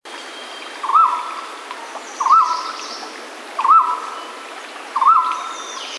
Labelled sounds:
Necklaced Barbet (Psilopogon auricularis)
- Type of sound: song
- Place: Giang Ly trail, lower Bidoup NP, Lâm Đồng, Vietnam
- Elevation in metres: 1500
- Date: 2023-03-16 09:30